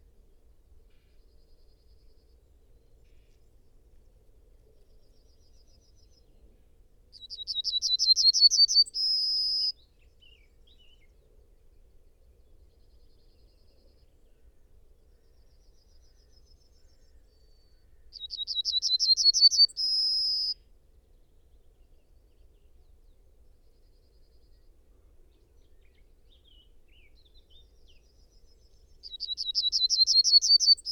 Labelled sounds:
Yellowhammer (Emberiza citrinella)
- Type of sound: song